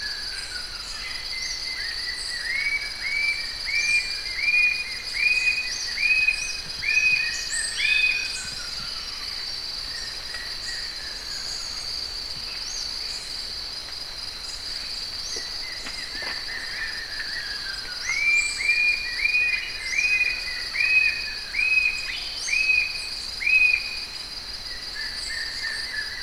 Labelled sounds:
Coppery-chested Jacamar (Galbula pastazae)